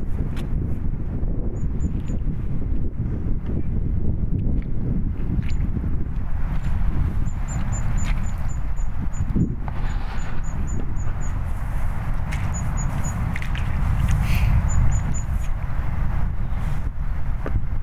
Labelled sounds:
Common Firecrest (Regulus ignicapilla)
- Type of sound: call